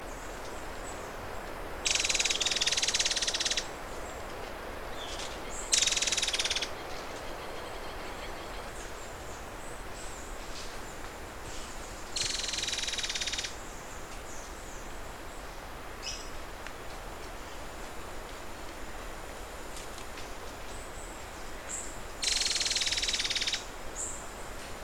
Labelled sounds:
Ferruginous Antbird (Drymophila ferruginea)
- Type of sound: call
- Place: Itatiaia National Park, Rio de Janeiro, Brazil
- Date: 2004-07-30 09:00
- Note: ID certainty 90%. (Archiv. tape 328 side A track 4 seq. B)